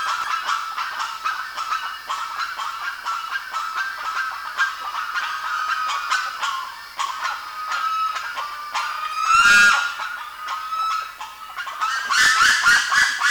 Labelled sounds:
Cauca Guan (Penelope perspicax)